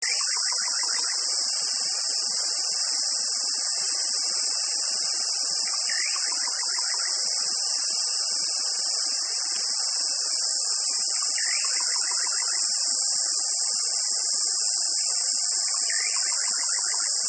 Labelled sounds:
Little Nightjar (Setopagis parvula)
- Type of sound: song
- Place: São Mateus do Sul, Parana, Brazil
- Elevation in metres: 800
- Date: 2012-10-30 20:00